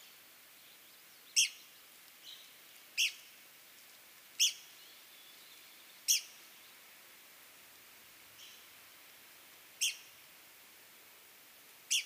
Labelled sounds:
Red-cockaded Woodpecker (Leuconotopicus borealis)